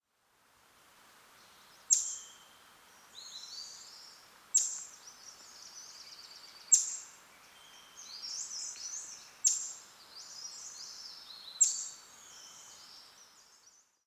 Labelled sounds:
Scaly-breasted Cupwing (Pnoepyga albiventer)
- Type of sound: call
- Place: Sattal, Uttarakhand, India
- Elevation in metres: 1300
- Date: 2017-02-15 11:30